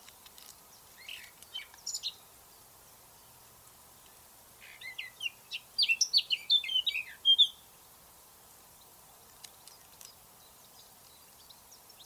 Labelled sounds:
Eurasian Blackcap (Sylvia atricapilla)
- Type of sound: song